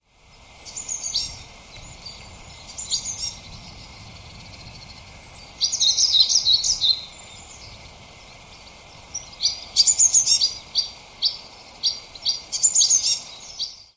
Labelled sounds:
European Pied Flycatcher (Ficedula hypoleuca)
- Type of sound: call, song
- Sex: male
- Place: Mölndal, Mölndal Municipality, Västra Götalands län, Sweden
- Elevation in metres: 40
- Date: 2024-04-09 09:45
- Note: high-pass filter 2000 Hz. 6 dB noise reduction shortened intervals